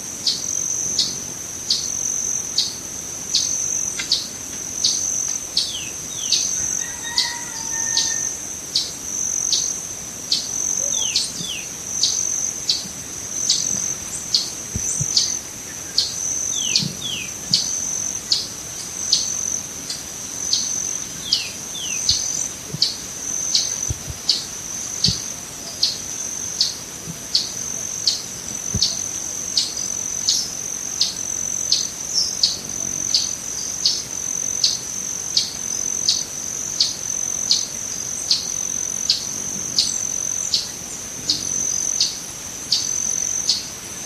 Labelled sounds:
Black-throated Mango (Anthracothorax nigricollis)
- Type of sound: song